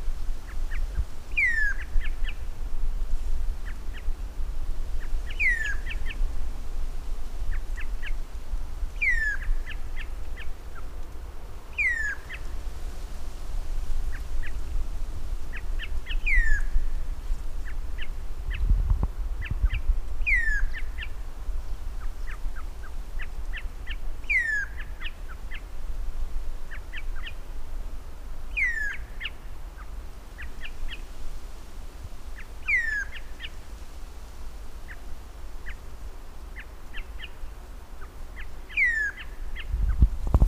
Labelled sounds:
Chestnut-crowned Antpitta (Grallaria ruficapilla)
- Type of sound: call